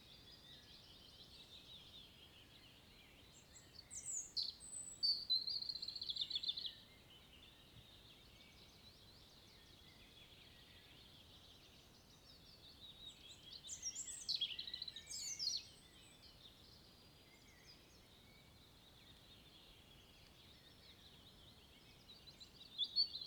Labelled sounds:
European Robin (Erithacus rubecula)
- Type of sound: song